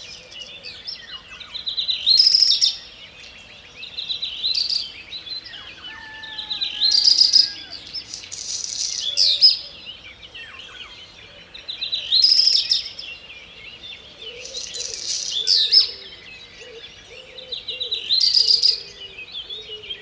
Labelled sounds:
Black Redstart (Phoenicurus ochruros)
- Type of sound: song